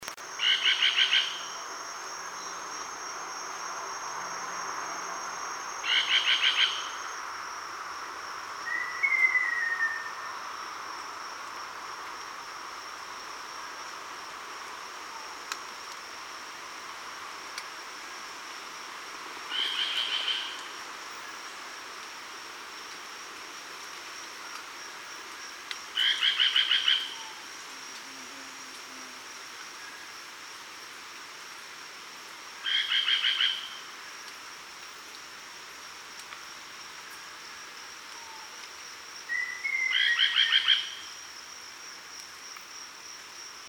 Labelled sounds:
Para Foliage-gleaner (Automolus paraensis)
- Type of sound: song
- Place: Serra dos Carajás. Near airport, Brazil
- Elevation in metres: 650
- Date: 2002-01-28 08:16